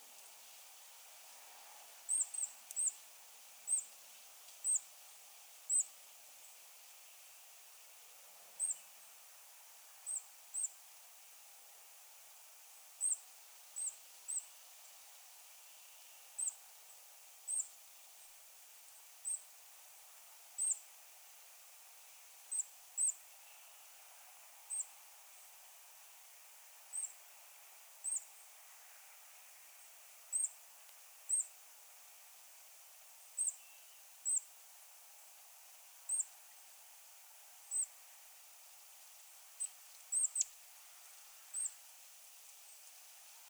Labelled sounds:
Tufted Titmouse (Baeolophus bicolor)
- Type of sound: call